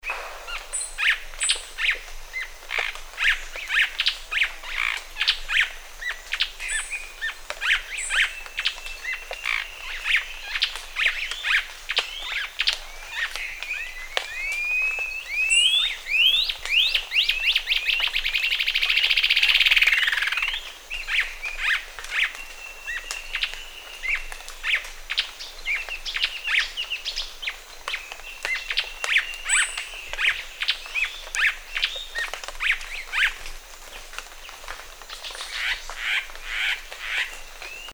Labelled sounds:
Cinereous Antshrike (Thamnomanes caesius)
- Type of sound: canto
- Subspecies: persimilis
- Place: Abunã - Transecto 10 - MD, Porto Velho-RO, Rondônia, Brazil
- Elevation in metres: 105
- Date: 2015-11-03 06:35